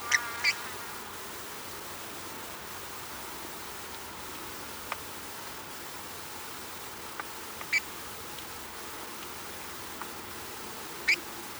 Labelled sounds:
Hooded Visorbearer (Augastes lumachella)